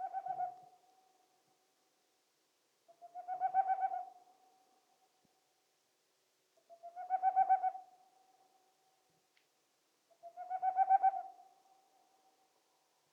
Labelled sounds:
Boreal Owl (Aegolius funereus)
- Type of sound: song